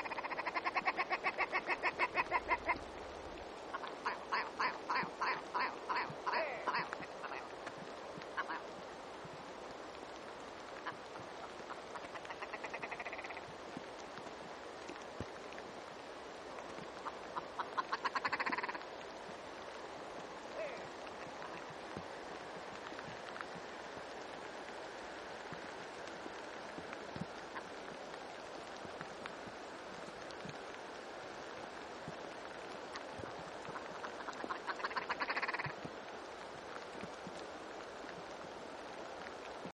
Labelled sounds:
Willow Ptarmigan (Lagopus lagopus)
- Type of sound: call